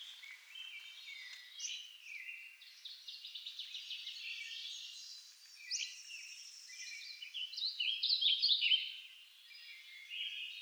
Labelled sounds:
Warbling Vireo (Vireo gilvus)
- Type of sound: song